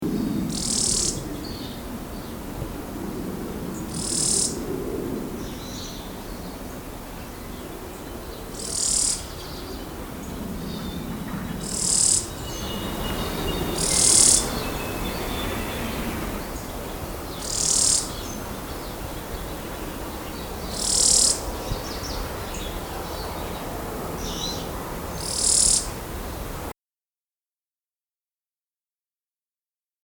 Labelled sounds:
Crescent-chested Warbler (Oreothlypis superciliosa)
- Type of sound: song
- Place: Mex DF entrance Desierto de los Leones, Mexico
- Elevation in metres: 2800
- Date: 2011-06-10